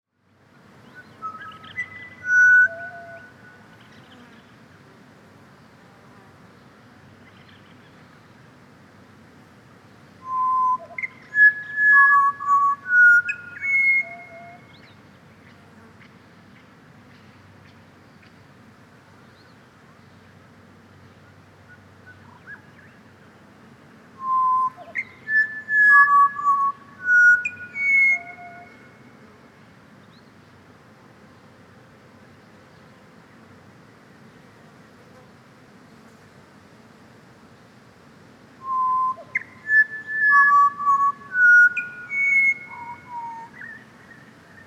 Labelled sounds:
Pied Butcherbird (Cracticus nigrogularis)
- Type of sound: duet, song
- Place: Bimbi, New South Wales, Australia
- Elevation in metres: 480
- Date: 2021-10-09 08:00